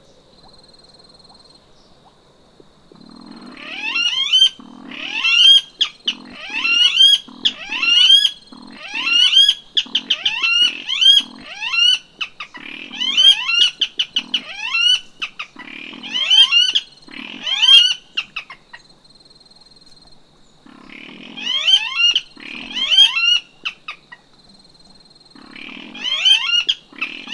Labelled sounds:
Blackish Rail (Pardirallus nigricans)
- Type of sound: duet